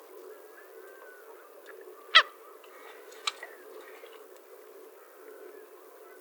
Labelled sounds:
Slender-billed Gull (Chroicocephalus genei)
- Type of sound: call
- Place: Orbetello, Provincia di Grosseto, Toscana, Italy
- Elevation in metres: 0
- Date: 2018-02-04 16:00